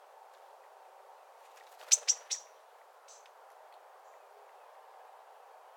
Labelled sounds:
Northern Waterthrush (Parkesia noveboracensis)
- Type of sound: call
- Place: Manomet Bird Observatory, Manomet, Plymouth County, Massachusetts, United States
- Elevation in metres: 10
- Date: 2010-05-07
- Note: Bird calling while being released from hand, banded